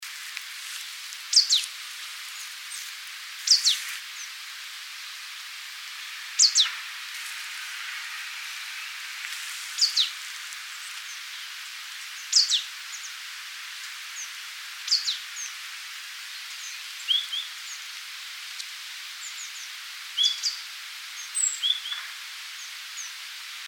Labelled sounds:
Marsh Tit (Poecile palustris)
- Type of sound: call
- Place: Potoczek, Kłodzko County, Lower Silesian Voivodeship, Poland
- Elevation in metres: 700
- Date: 2020-12-31 12:30